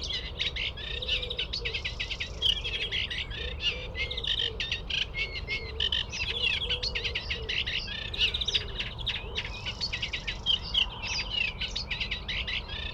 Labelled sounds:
Eurasian Reed Warbler (Acrocephalus scirpaceus)
- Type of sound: song